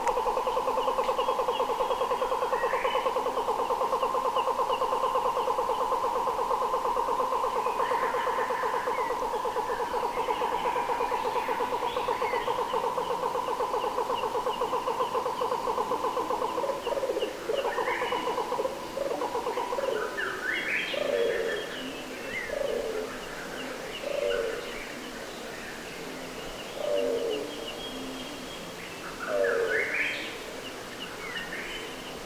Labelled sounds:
Great Blue Turaco (Corythaeola cristata)
- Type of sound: call
- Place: Kibale Foresst National Park, Bunyoro, Uganda
- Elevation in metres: 1300
- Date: 2018-07-20 00:00